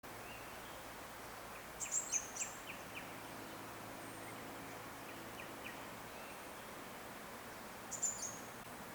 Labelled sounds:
Crimson Sunbird (Aethopyga siparaja)
- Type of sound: flight call
- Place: Pa La-U Waterfall (near Tambon Huai Sat Yai), Amphoe Hua Hin, Chang Wat Prachuap Khiri Khan, Thailand
- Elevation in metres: 340
- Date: 2016-01-27 08:30